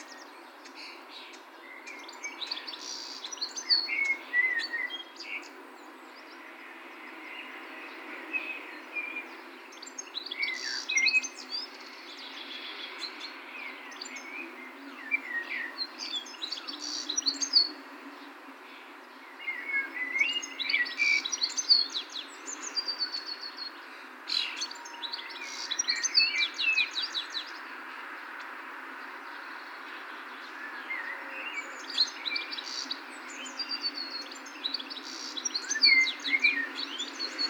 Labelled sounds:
Common Blackbird (Turdus merula)